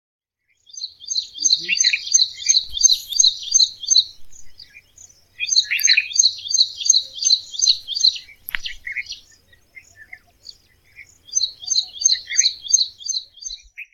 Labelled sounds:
Ashy Prinia (Prinia socialis)
- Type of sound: song
- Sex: male
- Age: adult
- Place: Banbhaniya, Bhavnagar, Gujarat, India
- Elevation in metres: 200
- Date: 2021-06-18 09:00